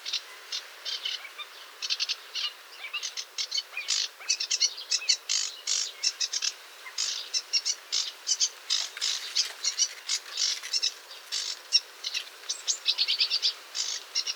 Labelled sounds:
Moustached Warbler (Acrocephalus melanopogon)
- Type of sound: song